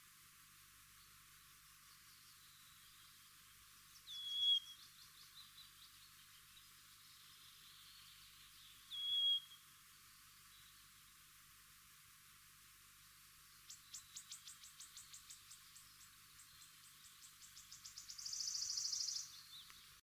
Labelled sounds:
Wood Warbler (Phylloscopus sibilatrix)